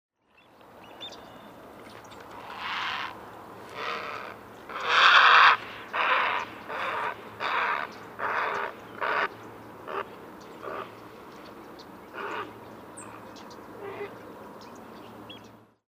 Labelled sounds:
Great Blue Heron (Ardea herodias)
- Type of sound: flight call
- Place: Estero Llano Grande SP, Weslaco, Hidalgo County, Texas, United States
- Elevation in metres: 20
- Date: 2017-12-17 10:12